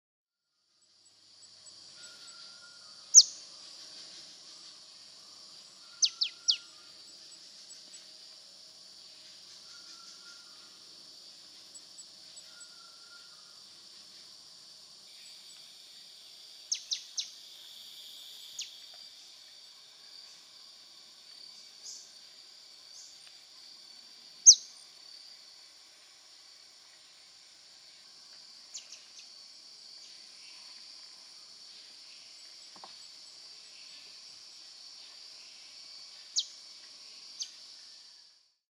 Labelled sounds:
Purple-naped Sunbird (Kurochkinegramma hypogrammicum)